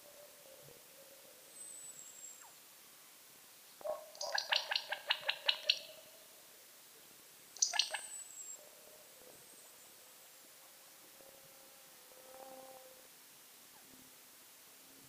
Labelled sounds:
California Quail (Callipepla californica)